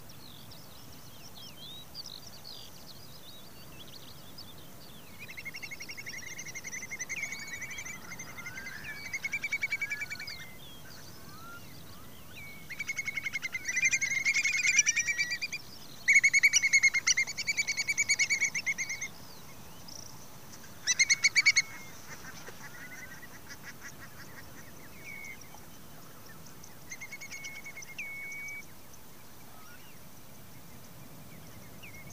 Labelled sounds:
Eurasian Whimbrel (Numenius phaeopus)
- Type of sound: nocturnal flight call
- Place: Coddstown, Wexford, County Wexford, Ireland
- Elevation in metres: 0
- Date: 2022-04-16 05:30